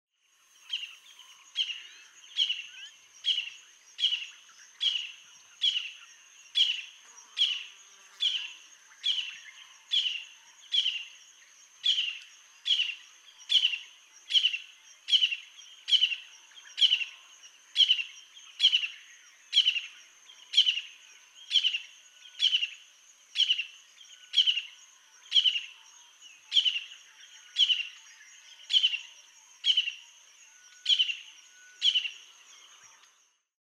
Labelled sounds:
Brown-hooded Kingfisher (Halcyon albiventris)
- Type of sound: call
- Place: Mutulanganga area, Southern province, Zambia
- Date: 2017-12-05 06:00